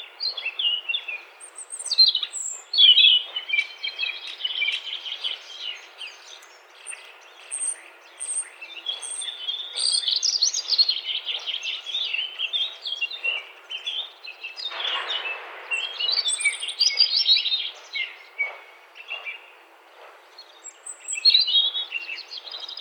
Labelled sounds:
Song Thrush (Turdus philomelos)
- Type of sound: song